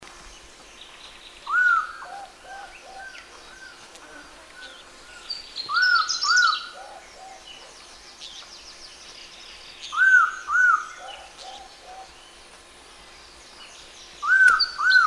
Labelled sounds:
Running Coua (Coua cursor)
- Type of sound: song
- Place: Parc Mosa, Ifaty, Toliara, Madagascar
- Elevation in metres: 20
- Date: 2013-11-28 10:30